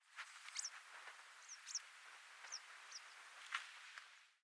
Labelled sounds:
Western Yellow Wagtail (Motacilla flava)
- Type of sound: call
- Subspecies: beema
- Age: juvenile
- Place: Malikent Pass, South Kazakhstan, Kazakhstan
- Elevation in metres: 1400
- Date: 2012-10-05 09:30